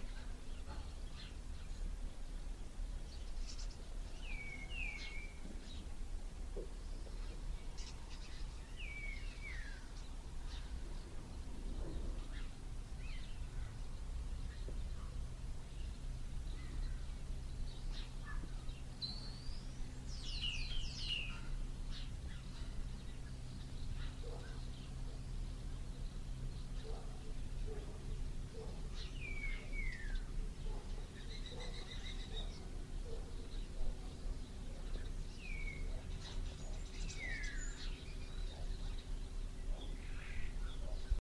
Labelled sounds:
Spotless Starling (Sturnus unicolor)